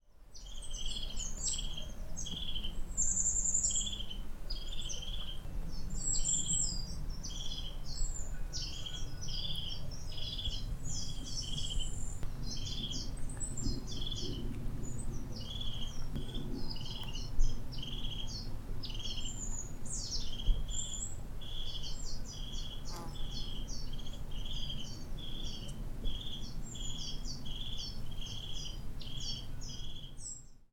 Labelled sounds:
European Crested Tit (Lophophanes cristatus)
- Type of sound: call
- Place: Arrondissement d'Annecy (near Talloires), Haute-Savoie, Auvergne-Rhône-Alpes, France
- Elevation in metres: 1200
- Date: 2023-07-31 14:30